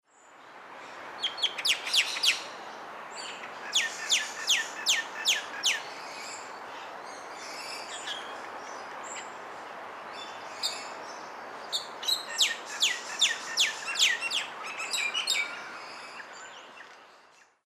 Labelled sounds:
Common Myna (Acridotheres tristis)
- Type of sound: call, song
- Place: Cairns, Queensland, Australia
- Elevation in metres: 0
- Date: 2015-08-11 08:30
- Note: habitat: urban